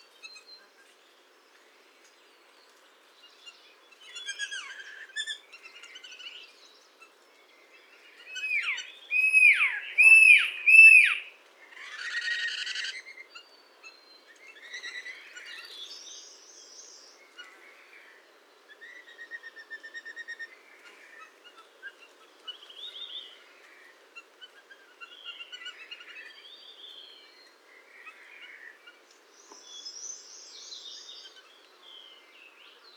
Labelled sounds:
Chinese Babax (Pterorhinus lanceolatus)